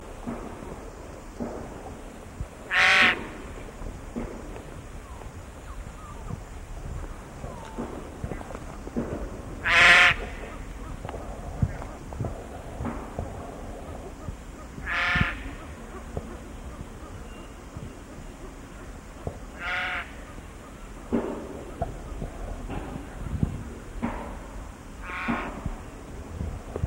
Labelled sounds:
Eclectus Parrot (Eclectus roratus)
- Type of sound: song
- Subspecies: pectoralis
- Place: Tangguh, West Papua, Indonesia
- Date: 2002-04-01 17:03